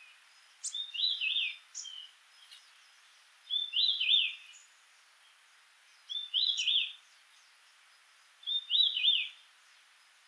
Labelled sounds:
Rusty-capped Fulvetta (Schoeniparus dubius)
- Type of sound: song